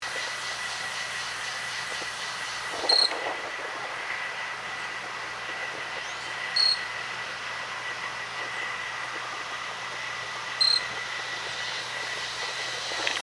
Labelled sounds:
Short-tailed Pygmy Tyrant (Myiornis ecaudatus)
- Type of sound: call
- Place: Cristalino Jungle Lodge, Alta Floresta, Mato Grosso, Brazil
- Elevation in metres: 260
- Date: 2018-11-01 16:00
- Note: about 20ft away on edge of terra firme. Same individual as XC445368